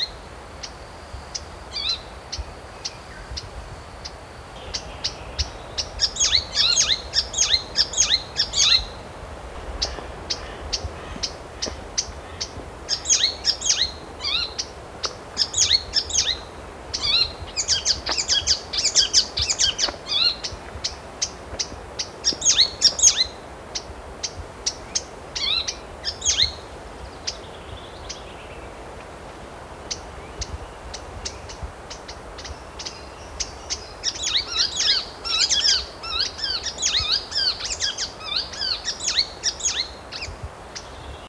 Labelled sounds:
Blue-capped Ifrit (Ifrita kowaldi)
- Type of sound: birds